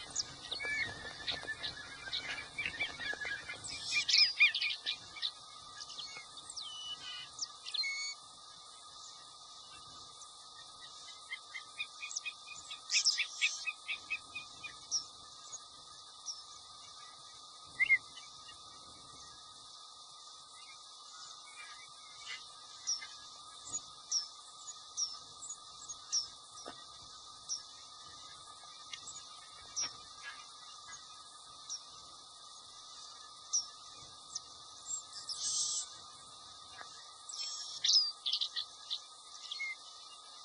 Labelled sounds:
White-browed Blackbird (Leistes superciliaris)